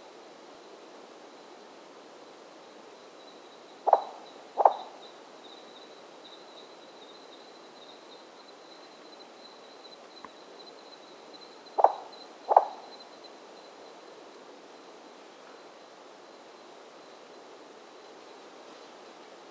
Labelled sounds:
Cinnabar Boobook (Ninox ios)
- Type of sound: song